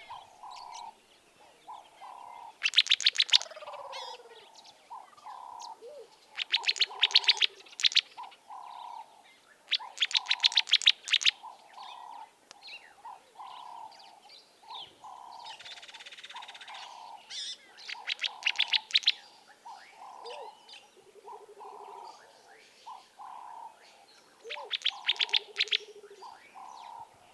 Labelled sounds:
Grey-backed Camaroptera (Camaroptera brevicaudata)
- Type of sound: song